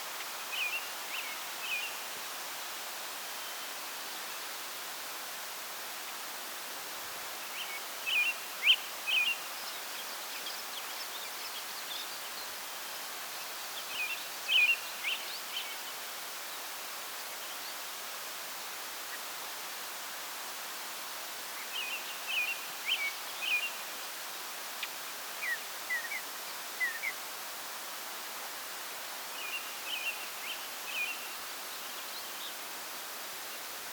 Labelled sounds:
Mountain Bluebird (Sialia currucoides)
- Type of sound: call
- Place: Big Prairie, GNP, Flathead County, Montana, United States
- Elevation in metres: 1100
- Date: 2017-06-16 14:32
- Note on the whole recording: recording amplified. High pass filter 6db. Male perched and sallying for insects, as well as leaving perch to take insects on the ground